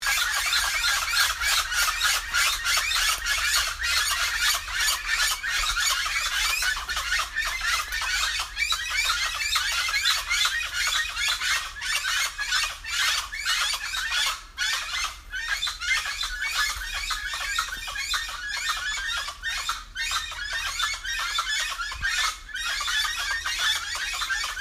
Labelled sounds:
Grey-headed Chachalaca (Ortalis cinereiceps)
- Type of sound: alarm call
- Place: Hotel El Bosque, Monteverde, Puntarenas, Costa Rica
- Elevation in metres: 1400
- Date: 2016-07-28 13:00
- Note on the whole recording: This was a family group (4+ birds) that was flushed from the ground into a nearby tree about 25ft from me. The proceeded to make these extremely loud, raucous calls until I walked away out of sight, at which point the volume and frequency of the calls slowly trailed off. There were fairly young juveniles present in the group